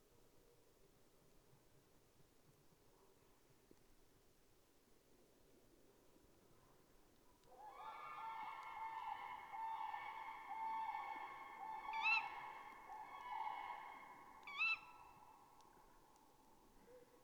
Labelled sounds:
Tawny Owl (Strix aluco)
- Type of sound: call